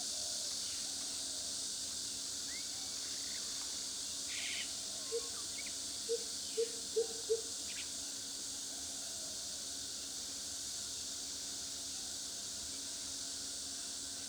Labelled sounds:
Lesser Coucal (Centropus bengalensis)
- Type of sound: song